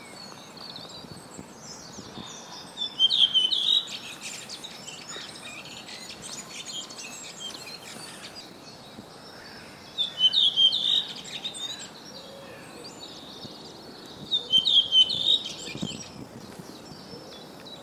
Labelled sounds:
Redwing (Turdus iliacus)
- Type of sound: song
- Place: Terborg, Oude IJsselstreek, Gelderland, Netherlands
- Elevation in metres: 20
- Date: 2015-04-05 08:19